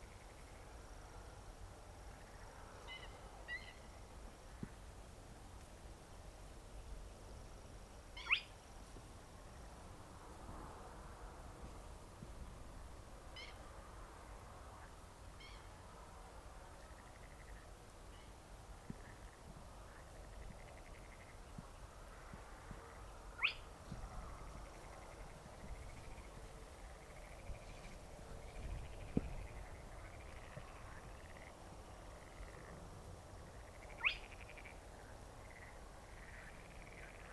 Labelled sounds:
Spotted Crake (Porzana porzana)
- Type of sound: song